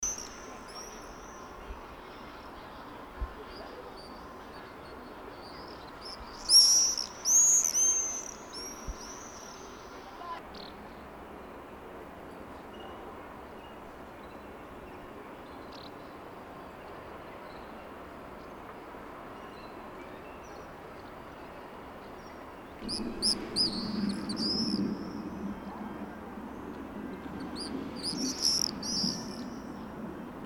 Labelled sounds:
Common Swift (Apus apus)
- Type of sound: call
- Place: Tartu, Tartu linn, Tartu County, Estonia
- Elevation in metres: 60
- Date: 2011-07-20 11:00